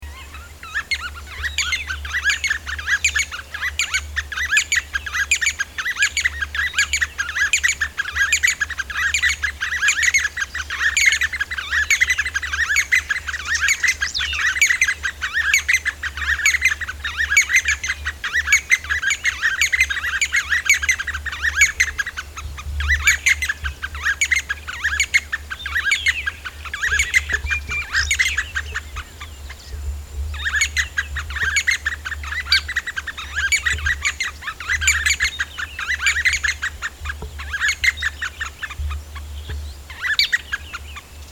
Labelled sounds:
D'Arnaud's Barbet (Trachyphonus darnaudii)
- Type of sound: duet, song
- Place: Baringo County, Kenya
- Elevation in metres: 1100
- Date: 2004-07-29 08:00
- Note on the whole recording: Recorded early morning in scrub between Lake Baringo west shore and the cliffs (and in-between Kenyan army canon fire!). A small group of birds would gather on top of a bush about chest high, and I think it is more than a duet, ie a sort of chorus. Recorded with Sony Minidisc MZ-R700 recorder; fed via iMic to iMac G4 set for aiff format, level normalizer applied; converted to mp3